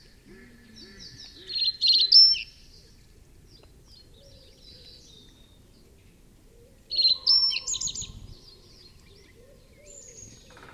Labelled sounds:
Common Reed Bunting (Emberiza schoeniclus)
- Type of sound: song
- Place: Eka, Trögden, Uppland, Sweden
- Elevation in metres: 0
- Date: 2017-04-17 05:00
- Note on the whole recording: SNR 54dB(ISO/ITU) Obs på Artportalen